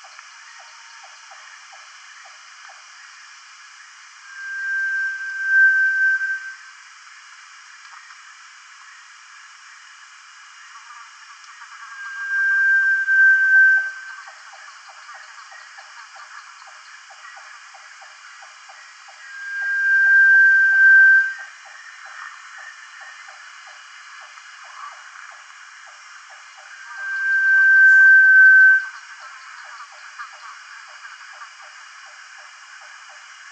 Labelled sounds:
Rail-babbler (Eupetes macrocerus)
- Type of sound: song